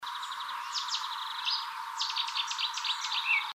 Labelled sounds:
Cetti's Warbler (Cettia cetti)
- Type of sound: song
- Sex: male
- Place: paseo de san juan de aznalfarache, sevilla, andalucía, Spain
- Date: 2015-04-11